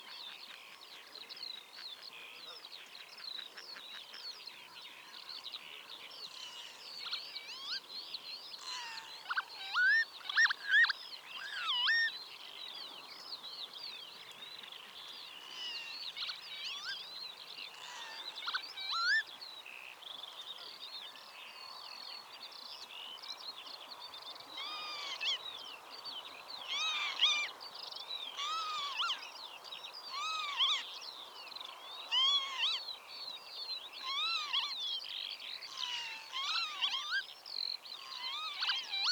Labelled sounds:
Northern Lapwing (Vanellus vanellus)
- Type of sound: song
- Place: Kråks skjutfält, Karlsborg, Västergötland, Sweden
- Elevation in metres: 100
- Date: 2013-04-14 09:05